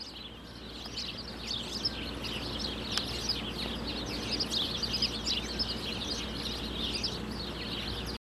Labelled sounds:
House Sparrow (Passer domesticus)
- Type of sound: call, song
- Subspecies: domesticus
- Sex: female, male
- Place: Massachusetts (near Woburn), Middlesex County, Massachusetts, United States
- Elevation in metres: 10
- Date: 2017-01-16 10:00